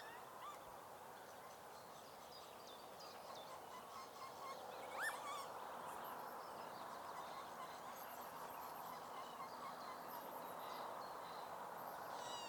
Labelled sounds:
Northern Lapwing (Vanellus vanellus)